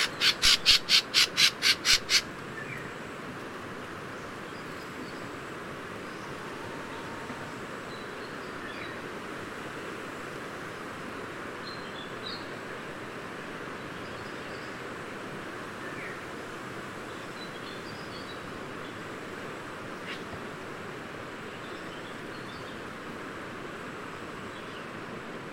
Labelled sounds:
Mangrove Honeyeater (Gavicalis fasciogularis)
- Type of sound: call